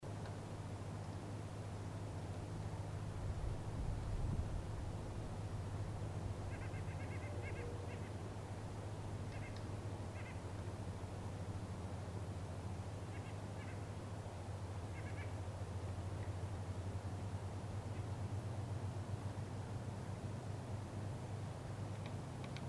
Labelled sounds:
White-breasted Nuthatch (Sitta carolinensis)
- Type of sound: call
- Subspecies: carolinensis
- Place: Croton Point Park, Croton-on-Hudson, Westchester County, New York, United States
- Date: 2013-03-17 17:00